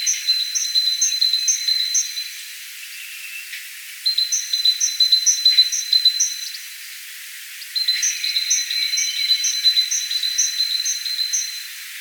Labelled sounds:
Great Tit (Parus major)
- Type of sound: song